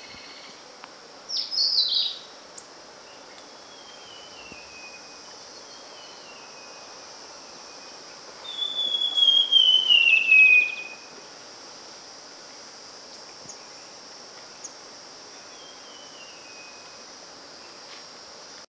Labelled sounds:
Chestnut-headed Tesia (Cettia castaneocoronata)
- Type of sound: song